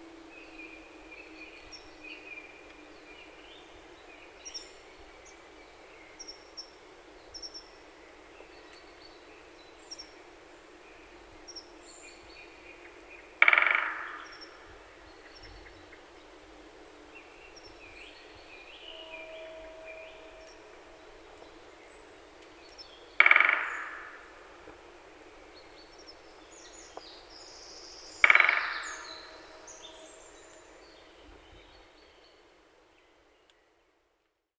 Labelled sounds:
Great Spotted Woodpecker (Dendrocopos major)
- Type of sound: drumming